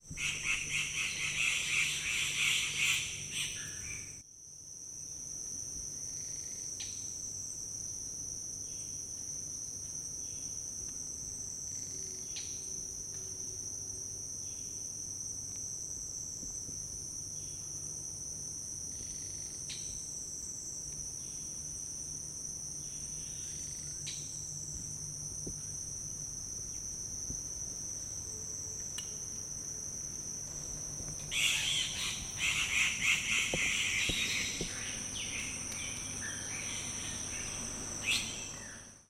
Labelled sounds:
Andaman Treepie (Dendrocitta bayleii)
- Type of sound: alarm call, call
- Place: South Andaman, Andaman and Nicobar Islands, India
- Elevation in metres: 170
- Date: 2016-10-27 11:00
- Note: Flock of some 10 birds; first giving loud alarm calls in first cut and then, in second cut, quieter calls (from 0:6) before flushing due to car approaching